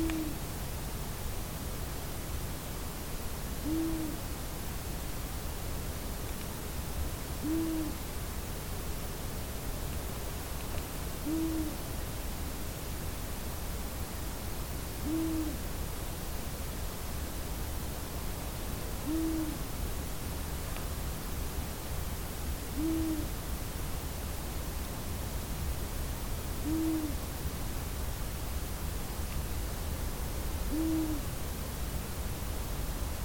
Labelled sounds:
Long-eared Owl (Asio otus)
- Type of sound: song